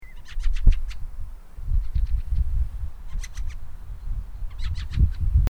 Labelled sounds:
Fieldfare (Turdus pilaris)
- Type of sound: flight call
- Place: Scousburgh, Shetland Islands, Scotland, United Kingdom
- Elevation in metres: 0
- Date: 2020-10-22 10:00
- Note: Flight calls from group of 3 birds